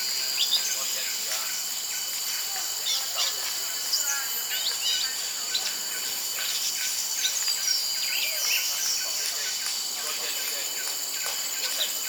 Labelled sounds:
Brown-streaked Flycatcher (Muscicapa williamsoni)
- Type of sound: subsong